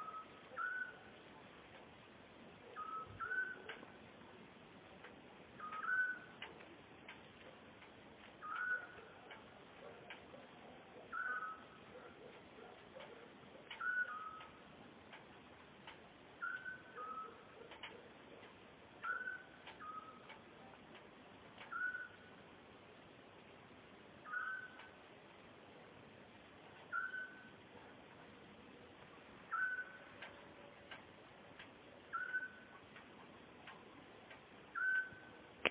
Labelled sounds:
Eurasian Scops Owl (Otus scops)
- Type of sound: call